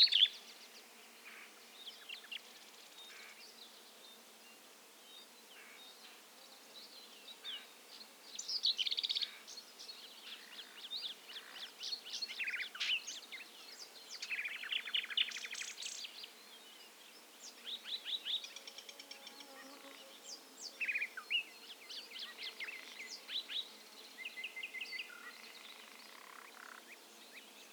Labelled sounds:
Common Nightingale (Luscinia megarhynchos)
- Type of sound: song